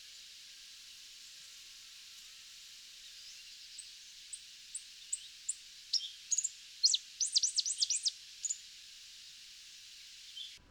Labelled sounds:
Bridled Sparrow (Peucaea mystacalis)